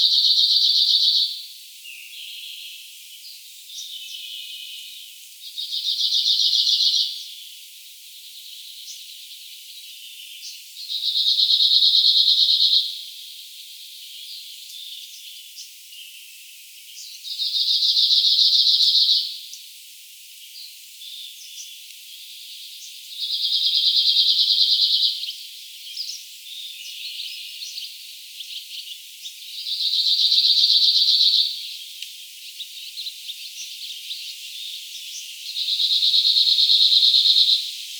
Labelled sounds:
Arctic Warbler (Phylloscopus borealis)
- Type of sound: song